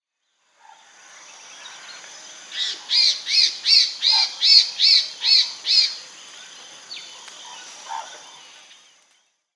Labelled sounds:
Rufous-banded Honeyeater (Conopophila albogularis)
- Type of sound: call
- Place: Kakadu National Park (near Kakadu), Northern Territory, Australia
- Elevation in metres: 10
- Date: 2012-08-15 07:00